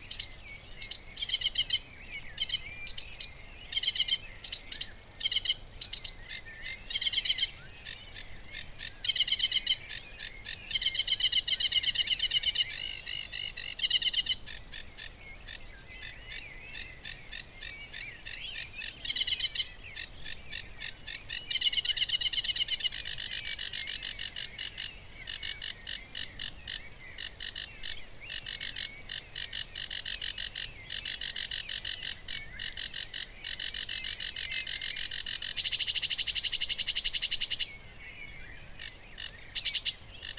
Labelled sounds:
Sedge Warbler (Acrocephalus schoenobaenus)
- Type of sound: song